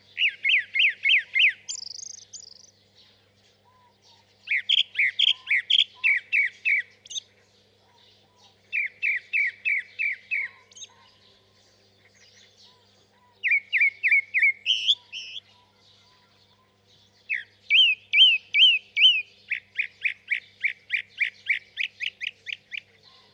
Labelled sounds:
Grey-backed Thrush (Turdus hortulorum)
- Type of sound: song
- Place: Muraviovka Park, Russian Federation
- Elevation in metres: 120
- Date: 2016-05-17 07:11